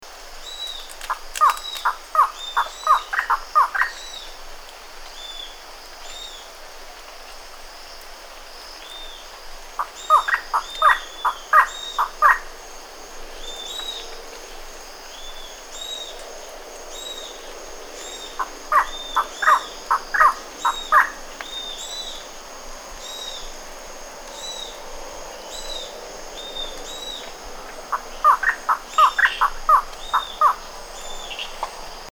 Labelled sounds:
Manu Antbird (Cercomacra manu)
- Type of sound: song
- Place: Parauapebas, Parauapebas, Pará, Brazil
- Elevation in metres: 180
- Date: 2014-07-19 14:00